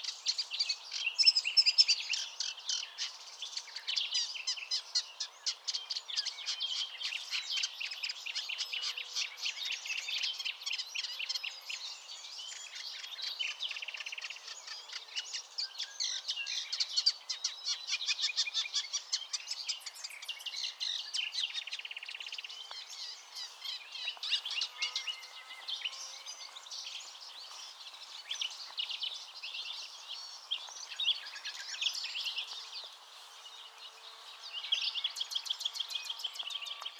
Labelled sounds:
Eurasian Reed Warbler (Acrocephalus scirpaceus)
- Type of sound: song